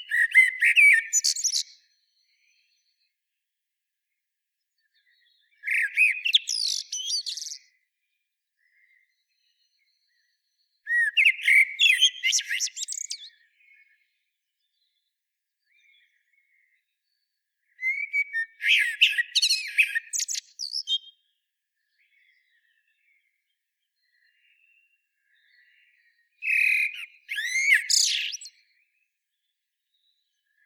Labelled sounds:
Common Blackbird (Turdus merula)
- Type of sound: song